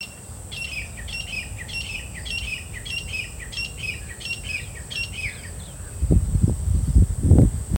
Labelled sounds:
Grey Francolin (Ortygornis pondicerianus)
- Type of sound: call
- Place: Bareilly, Bareilly, Uttar Pradesh, India
- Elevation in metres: 180
- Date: 2018-10-14 08:00
- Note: An individual calling from the fields